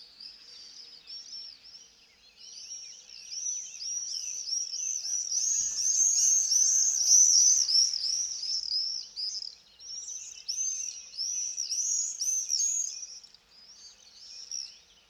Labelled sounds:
Common Swift (Apus apus)
- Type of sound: flight call